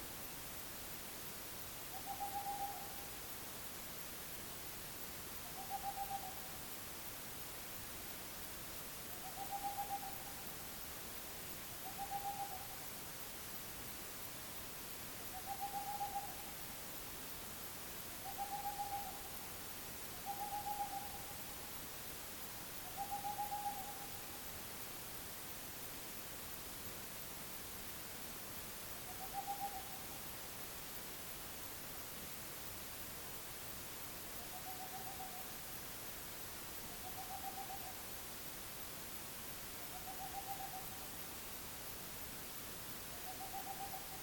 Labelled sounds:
Boreal Owl (Aegolius funereus)